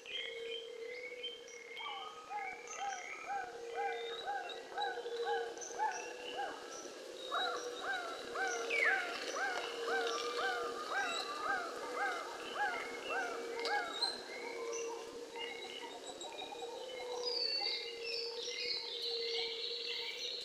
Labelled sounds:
Black-tailed Trogon (Trogon melanurus)
- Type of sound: song